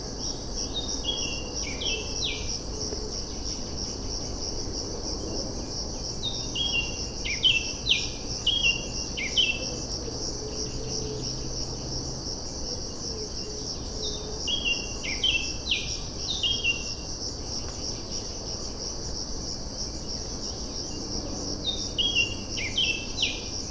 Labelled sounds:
Rose-throated Tanager (Piranga roseogularis)
- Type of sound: song
- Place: Chemuyil predio el venado Tulum, Quintana Roo, Mexico
- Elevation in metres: 10
- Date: 2018-06-28 07:00